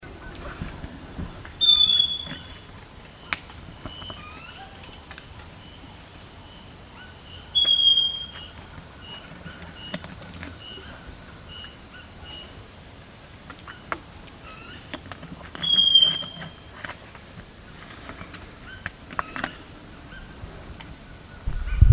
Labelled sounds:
Southern Nightingale-Wren (Microcerculus marginatus)
- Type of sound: song
- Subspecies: taeniatus
- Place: Manabí: Reserva Lalo Loor, stream, Ecuador
- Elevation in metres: 75
- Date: 2023-10-23 07:55